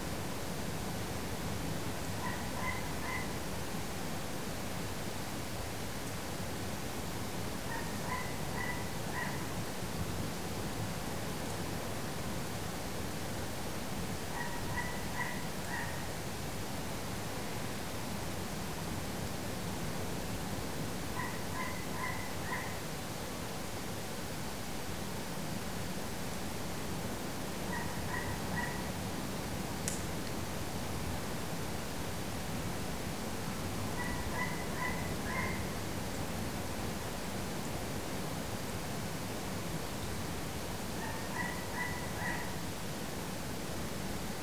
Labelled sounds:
Long-eared Owl (Asio otus)
- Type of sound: call